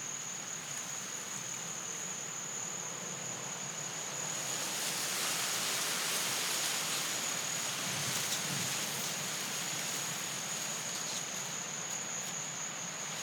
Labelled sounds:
Marsh Grassbird (Helopsaltes pryeri)